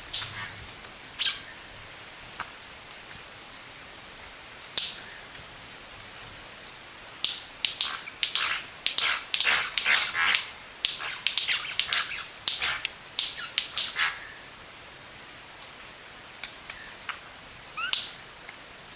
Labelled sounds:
White-bearded Manakin (Manacus manacus)